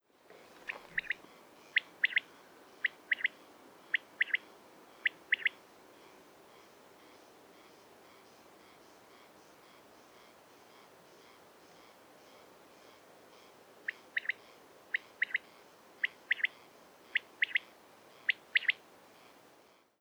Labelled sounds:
Common Quail (Coturnix coturnix)
- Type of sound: song
- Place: Vihtra, Põhja-Pärnumaa Rural Municipality, Pärnu maakond, Estonia
- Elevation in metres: 30
- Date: 2022-06-22 23:00